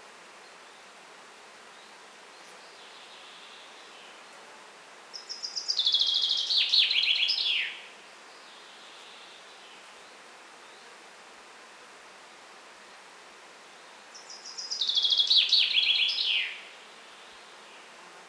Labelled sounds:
Common Chaffinch (Fringilla coelebs)
- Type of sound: song